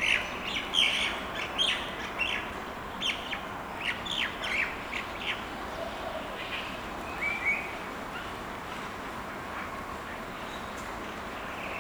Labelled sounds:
Crested Myna (Acridotheres cristatellus)